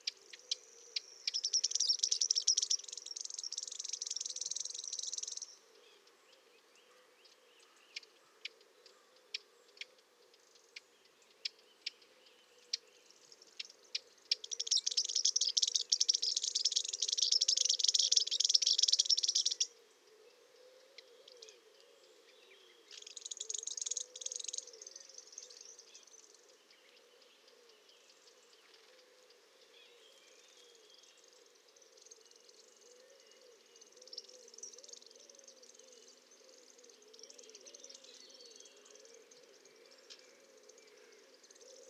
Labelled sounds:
Common Grasshopper Warbler (Locustella naevia)
- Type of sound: "tek" call, alarm call, call, complex subsong, interaction calls, song, subsong
- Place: Gif-sur-Yvette, Essonne, Île-de-France, France
- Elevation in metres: 70
- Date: 2020-07-26 06:00